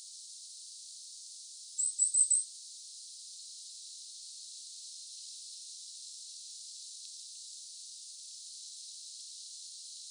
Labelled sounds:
Coal Tit (Periparus ater)
- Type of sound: call